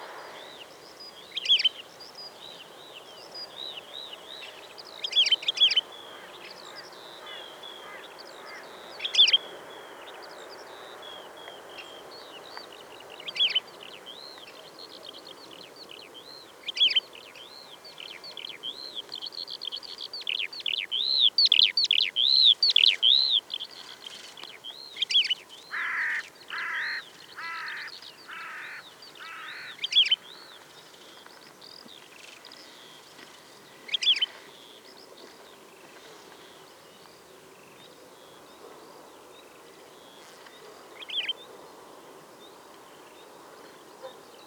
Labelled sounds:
Woodlark (Lullula arborea)
- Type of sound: flight call
- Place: Moisson, Yvelines, Île-de-France, France
- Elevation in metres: 30
- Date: 2019-07-13 07:00